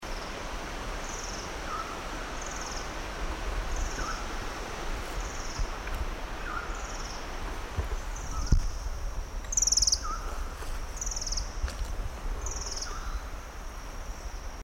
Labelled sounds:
Pygmy Longbill (Oedistoma pygmaeum)
- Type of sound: call
- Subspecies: pygmaeum
- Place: Boana, Morobe Province, Papua New Guinea
- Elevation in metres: 890
- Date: 1996-08-17
- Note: Id. uncertain. Reference: NG6-7: 9:08-9:10